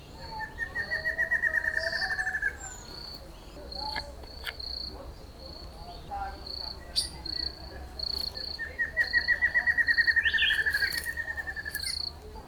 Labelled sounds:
Chestnut-backed Antshrike (Thamnophilus palliatus)
- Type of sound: song
- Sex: male
- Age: adult
- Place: Aguiarnópolis, Chácara particular, Tocantins, Brazil
- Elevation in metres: 150
- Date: 2022-12-05 9:16
- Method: in the hand